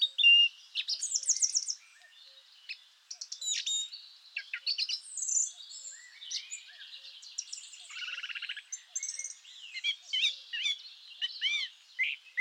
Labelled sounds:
Song Thrush (Turdus philomelos)